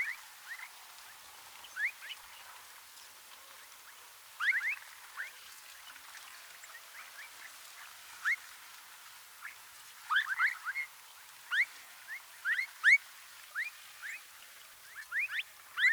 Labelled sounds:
Lark Bunting (Calamospiza melanocorys)